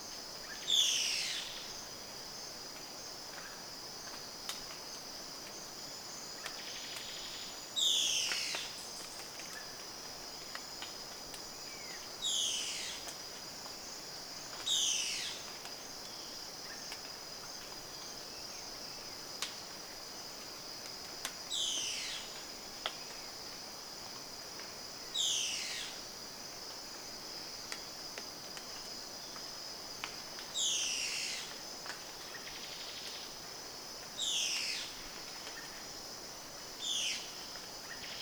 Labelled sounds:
Black-spotted Bare-eye (Phlegopsis nigromaculata)
- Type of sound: alarm call